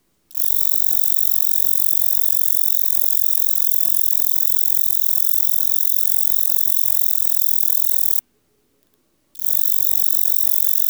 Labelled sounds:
Roesel’s Bush-cricket (Roeseliana roeselii)
- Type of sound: calling song
- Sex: male
- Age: adult
- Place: Susteren, near IJzerenbos, Netherlands
- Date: 1992-09-22
- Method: studio recording
- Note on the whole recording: regelmatig herhaald geluid, warm